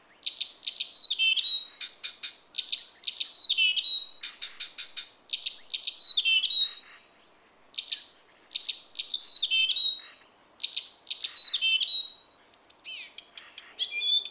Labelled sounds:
Blyth's Reed Warbler (Acrocephalus dumetorum)